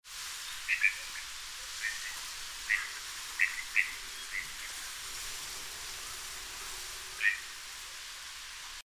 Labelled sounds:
Gadwall (Mareca strepera)
- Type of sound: call
- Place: Mining subsidence by village Nadrybie-Wieś (zapadlisko kopalniane koło Nadrybia-Wiesi), Poland
- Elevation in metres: 170
- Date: 2014-09-13 17:00